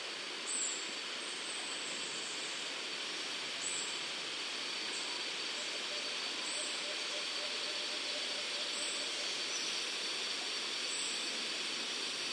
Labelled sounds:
Dimorphic Dwarf Kingfisher (Ceyx margarethae)
- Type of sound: call
- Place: San Agustin, Romblon, MIMAROPA, Philippines
- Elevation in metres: 70
- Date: 2017-06-03 07:30